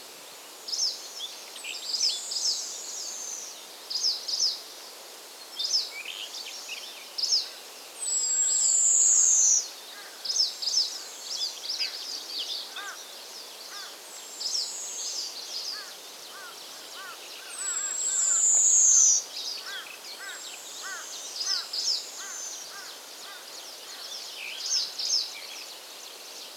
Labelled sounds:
Hume's Leaf Warbler (Phylloscopus humei)
- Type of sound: song